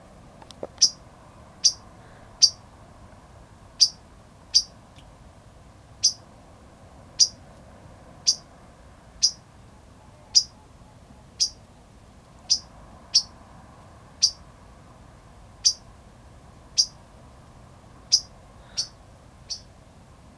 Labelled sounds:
Northern Waterthrush (Parkesia noveboracensis)
- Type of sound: call
- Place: Estero Santa Cruz, Sonora, Mexico
- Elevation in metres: 0
- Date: 2015-01-04 08:00
- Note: Calling from Black Mangroves